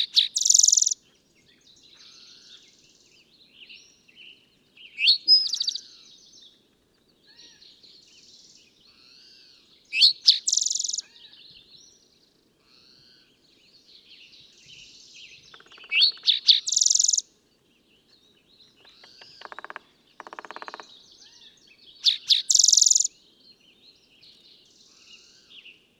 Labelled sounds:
Spotted Towhee (Pipilo maculatus)
- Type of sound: song